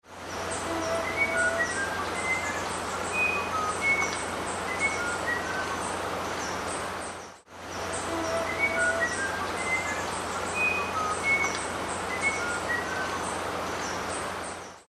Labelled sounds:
Musician Wren (Cyphorhinus arada)
- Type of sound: song
- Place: El Chaco, Napo, Ecuador
- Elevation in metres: 1600
- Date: 2019-09-01 16:30